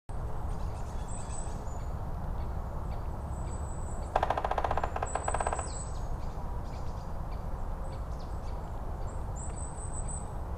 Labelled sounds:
Black Woodpecker (Dryocopus martius)
- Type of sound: drumming
- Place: Dahme-Spreewald (near Heidesee), Brandenburg, Germany
- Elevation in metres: 40
- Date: 2018-02-03 13:01